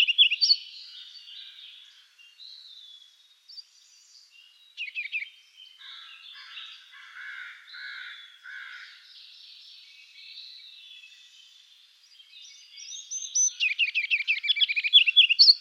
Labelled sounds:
Ruby-crowned Kinglet (Corthylio calendula)
- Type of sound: song